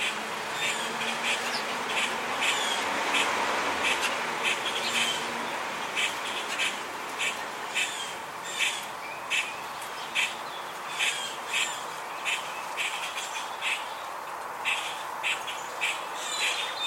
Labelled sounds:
Common Grackle (Quiscalus quiscula)
- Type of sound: flight call